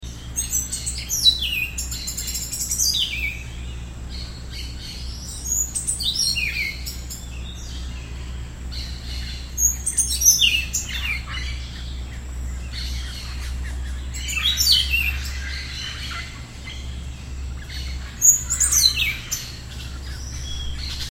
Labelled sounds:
Buff-throated Saltator (Saltator maximus)
- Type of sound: song
- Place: Gamboa, Colon province, Panama
- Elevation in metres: 50
- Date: 2012-07-24 07:15